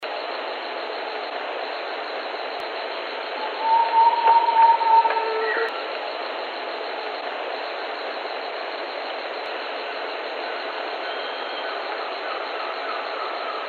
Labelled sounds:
Thrush-like Antpitta (Myrmothera campanisona)
- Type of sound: song
- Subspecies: modesta
- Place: PNN Amacaycau, Leticia, Amazonas, Colombia
- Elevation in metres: 110
- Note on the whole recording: [only the last part of this recording is Quality A]